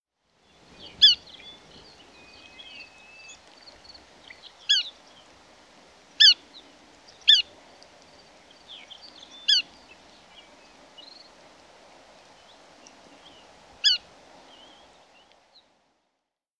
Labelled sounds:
Bar-tailed Godwit (Limosa lapponica)
- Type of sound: alarm call
- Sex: male
- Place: Övre Soppero, Kiruna Municipality, Norrbottens län, Sweden
- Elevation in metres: 380
- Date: 2021-06-01 07:00
- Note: Undisclosed locality within larger area